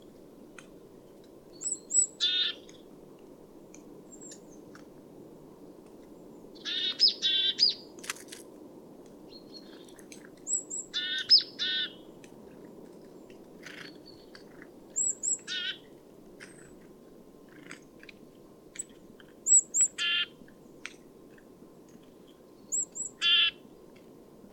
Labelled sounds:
Willow Tit (Poecile montanus)
- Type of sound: call
- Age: adult
- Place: Karstula, Pääjärvenmäki, Finland
- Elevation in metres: 150
- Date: 2024-03-09 15:15
- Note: Background noise is attenuated. Interval between vocalizations is shortened at one point, other intervals are original. Bird was in the leafless tree and moving all the time